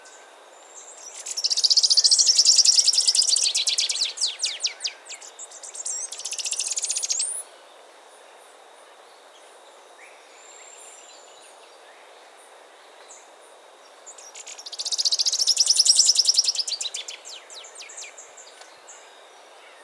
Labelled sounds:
Yellow-headed Brushfinch (Atlapetes flaviceps)
- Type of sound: song
- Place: Ibagué, Tolima, Colombia
- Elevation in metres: 2100
- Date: 2020-07-22 07:00